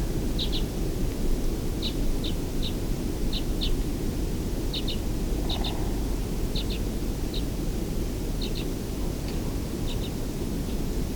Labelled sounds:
Common Redpoll (Acanthis flammea)